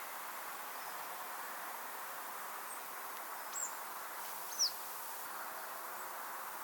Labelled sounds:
Western Yellow Wagtail (Motacilla flava)
- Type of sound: flight call
- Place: Arnhem, Arnhem, Gelderland, Netherlands
- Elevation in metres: 10
- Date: 2019-08-31 06:42